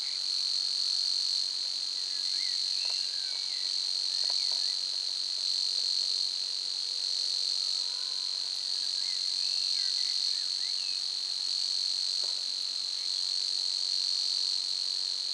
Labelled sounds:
Savi's Warbler (Locustella luscinioides)